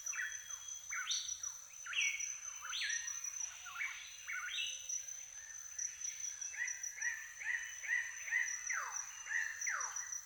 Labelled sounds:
Red Bird-of-paradise (Paradisaea rubra)
- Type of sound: song